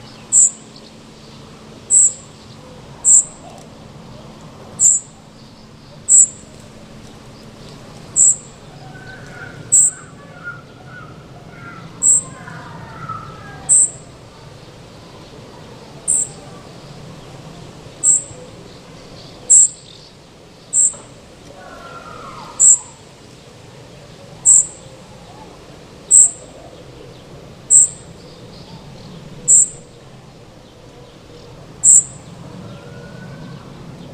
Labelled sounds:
Spotted Flycatcher (Muscicapa striata)
- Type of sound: call